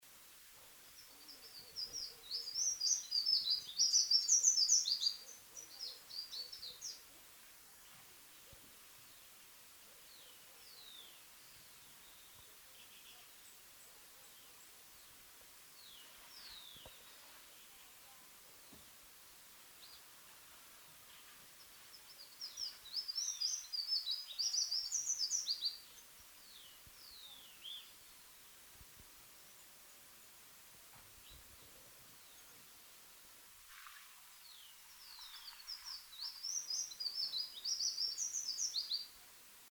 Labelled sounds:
Spectacled Whitestart (Myioborus melanocephalus)
- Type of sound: song
- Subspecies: ruficoronatus
- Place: Reserva Natural Herederos del Planeta El Encano, Colombia
- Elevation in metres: 2800
- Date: 2014-05-17 08:30
- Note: Bosque secundario en regeneración, cerca al espejo de agua de Laguna de la Cocha, El Encano, Pasto